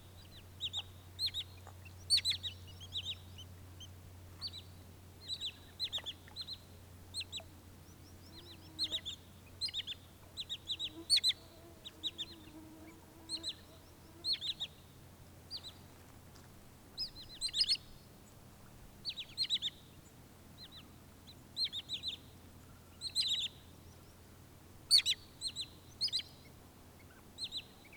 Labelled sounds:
Wood Sandpiper (Tringa glareola)